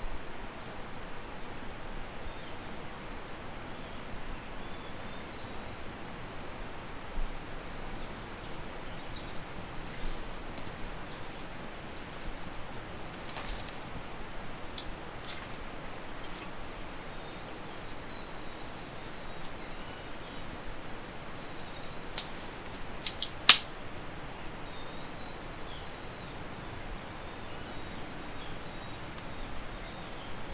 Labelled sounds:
Cinnamon Becard (Pachyramphus cinnamomeus)